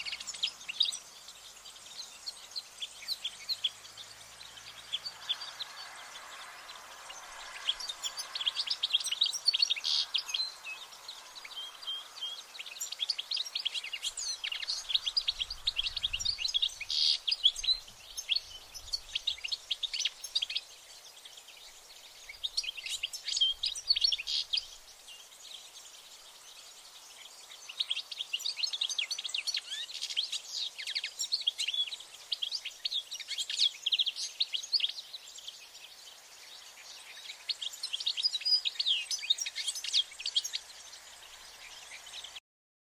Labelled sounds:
European Goldfinch (Carduelis carduelis)